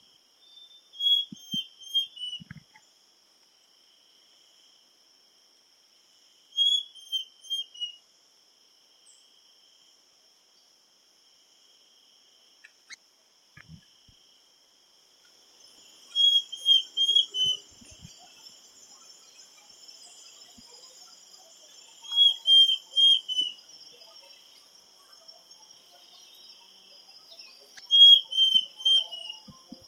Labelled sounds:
Cordillera Azul Antbird (Myrmoderus eowilsoni)
- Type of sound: song
- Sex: male
- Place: Plataforma, San Martin, Peru
- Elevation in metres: 1504
- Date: 2016-11-17 07:32
- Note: Male calling after Playback